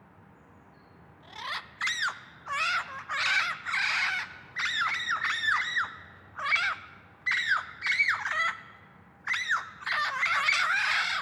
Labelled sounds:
Yellow-headed Amazon (Amazona oratrix)
- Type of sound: call